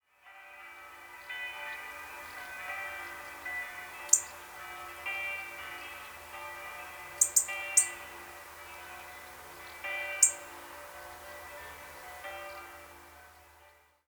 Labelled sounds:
European Robin (Erithacus rubecula)
- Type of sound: call
- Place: Gemeinde Schlins (near Schlins), Feldkirch, Vorarlberg, Austria
- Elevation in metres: 500
- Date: 2021-08-08 09:30